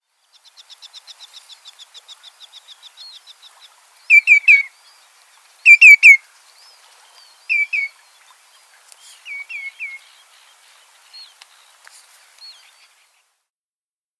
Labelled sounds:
Common Greenshank (Tringa nebularia)
- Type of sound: flight call
- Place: Hällögern; Västerbotten, Sweden
- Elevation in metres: 1
- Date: 2020-07-21 05:00